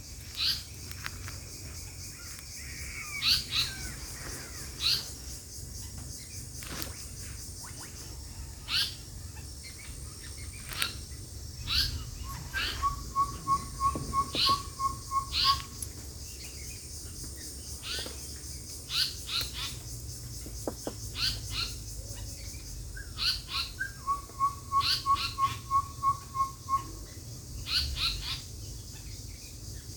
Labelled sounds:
Blyth's Paradise Flycatcher (Terpsiphone affinis)
- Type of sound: call
- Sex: male
- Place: Village Road near Krung Ching, Khao Luang National Park, Thailand
- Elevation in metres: 120
- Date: 2022-03-28 14:00